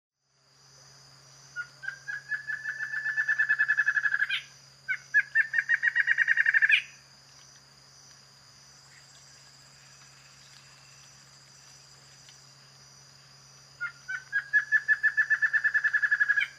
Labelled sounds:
Chestnut-backed Antshrike (Thamnophilus palliatus)
- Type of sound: song
- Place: Caño La Rompida, Vichada, Colombia
- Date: 2021-11-21 16:30